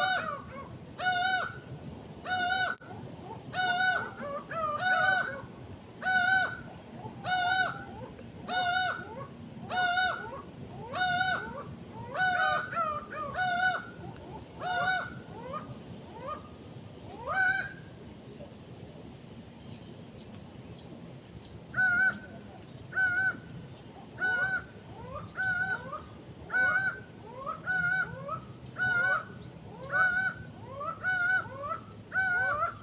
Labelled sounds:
Laughing Falcon (Herpetotheres cachinnans)
- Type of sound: song